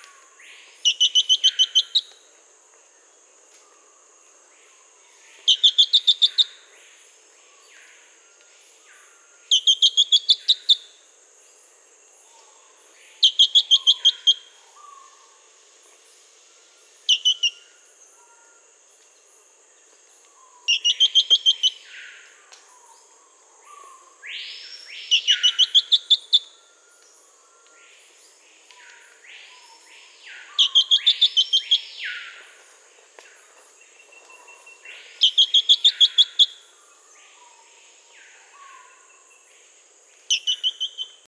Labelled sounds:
Dwarf Tyrant-Manakin (Tyranneutes stolzmanni)
- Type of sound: call